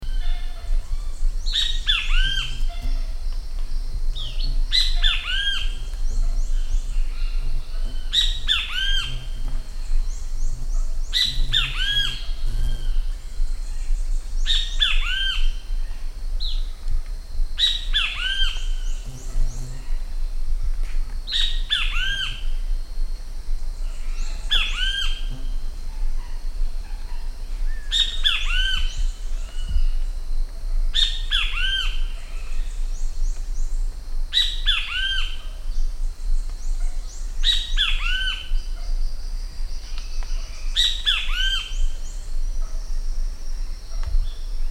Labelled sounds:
Great Kiskadee (Pitangus sulphuratus)
- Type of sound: song
- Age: adult
- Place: Reserva Ecológica dos Petroleiros, Tinguá, Nova Iguaçu, RJ, Brazil
- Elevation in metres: 90
- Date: 2020-08-07 08:00